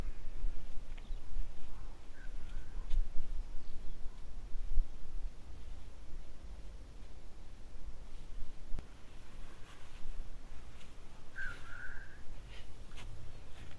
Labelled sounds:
Black Grouse (Lyrurus tetrix)
- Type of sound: call, song
- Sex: male
- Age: adult
- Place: Lower Saxony, Germany
- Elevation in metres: 75
- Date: 2021-02-20 07:55